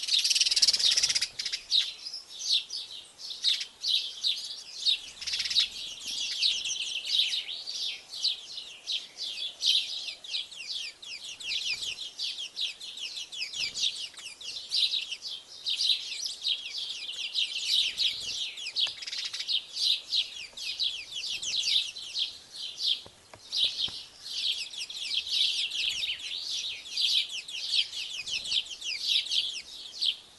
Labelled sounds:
House Sparrow (Passer domesticus)